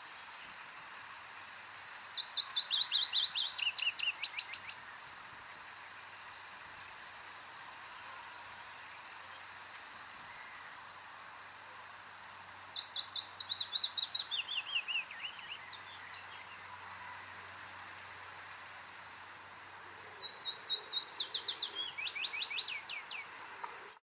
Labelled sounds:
Willow Warbler (Phylloscopus trochilus)
- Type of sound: song